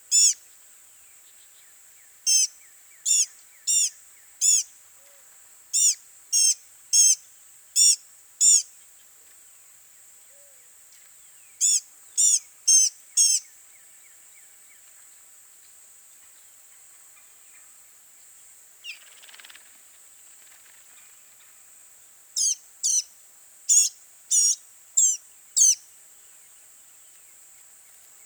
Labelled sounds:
Blue-grey Gnatcatcher (Polioptila caerulea)